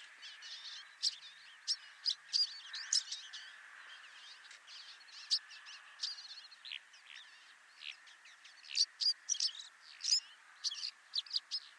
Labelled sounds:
Rufous-necked Snowfinch (Pyrgilauda ruficollis)
- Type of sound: song